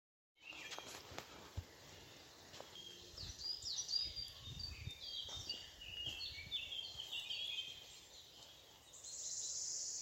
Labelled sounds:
Coal Tit (Periparus ater)
- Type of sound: song
- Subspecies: ater
- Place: Gmina Chrzanów (near Płaza), Powiat chrzanowski, Małopolskie, Poland
- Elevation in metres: 360
- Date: 2021-05-23 12:45